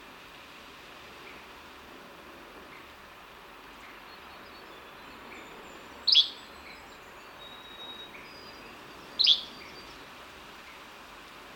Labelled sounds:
Yellow-bellied Flycatcher (Empidonax flaviventris)
- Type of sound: song